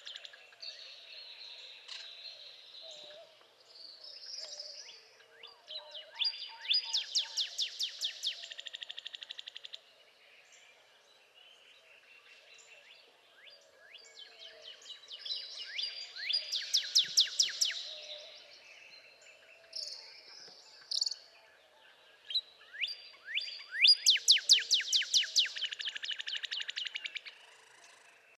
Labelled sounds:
Northern Cardinal (Cardinalis cardinalis)
- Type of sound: song